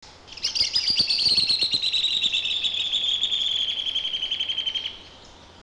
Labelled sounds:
Creamy-crested Spinetail (Cranioleuca albicapilla)
- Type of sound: song
- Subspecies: albigula
- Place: Tambomachay - near Cusco city, Peru
- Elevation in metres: 3725
- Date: 2008-01-24 07:00